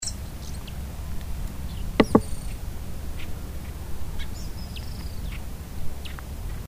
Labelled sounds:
Straneck's Tyrannulet (Serpophaga griseicapilla)
- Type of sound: song
- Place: Aeropuerto de la ciudad de La Rioja, prov. La Rioja, Argentina
- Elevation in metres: 200
- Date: 2012-04-25